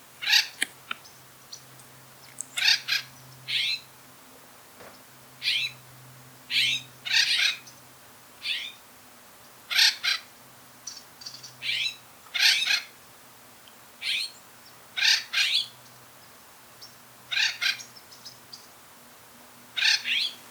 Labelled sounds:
California Scrub Jay (Aphelocoma californica)
- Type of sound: call
- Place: Mt. Whitney Fish Hatchery, Inyo County, California, United States
- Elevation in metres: 1300
- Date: 2020-12-21 09:30